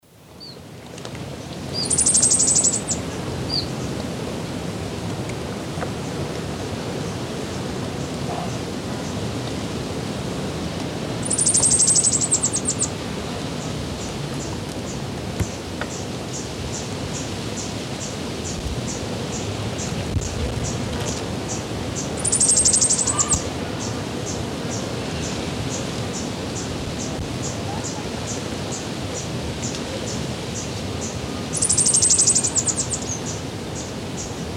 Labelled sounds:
Rusty Flowerpiercer (Diglossa sittoides)
- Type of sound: song
- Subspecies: decorata
- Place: Pichincha: La Buena Esperanza, Tumbaco, Ecuador
- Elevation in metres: 2300
- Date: 1995-09-17 15:20